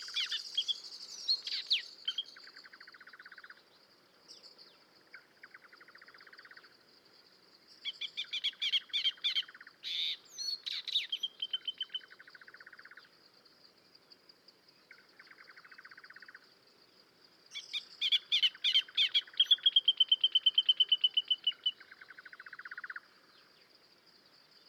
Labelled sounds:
Littoral Rock Thrush (Monticola imerina)
- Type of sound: song